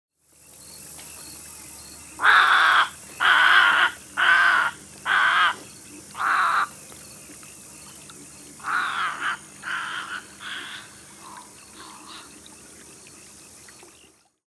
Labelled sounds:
Little Blue Heron (Egretta caerulea)
- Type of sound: flight call
- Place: River Lakes Conservation Area near Viera, Brevard Co, Florida, United States
- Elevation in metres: 0
- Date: 2018-08-03 08:06
- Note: adult in flight